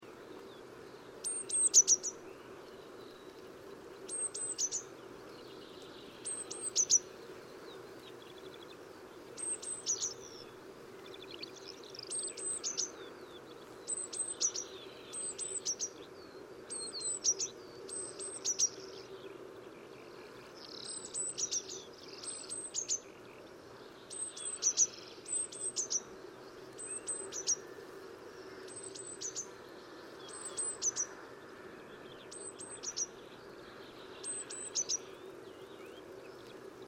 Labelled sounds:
Eurasian Blue Tit (Cyanistes caeruleus)
- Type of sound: call
- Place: Sant Guim de Freixenet, La Segarra, Catalunya, Spain
- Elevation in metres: 750
- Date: 2021-03-23 12:00